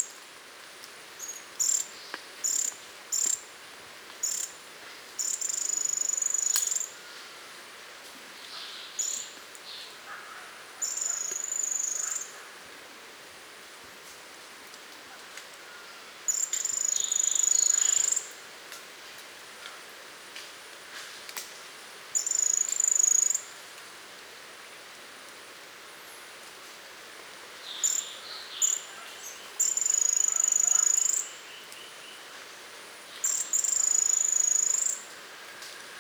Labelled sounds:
Golden-crowned Spadebill (Platyrinchus coronatus)